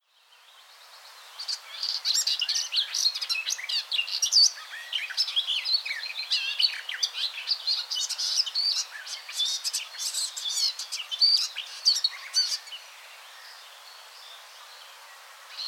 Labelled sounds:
Garden Warbler (Sylvia borin)
- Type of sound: song
- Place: Heide-Ruesdorfer Moor, Dithmarschen, Schleswig-Holstein, Germany
- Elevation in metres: 1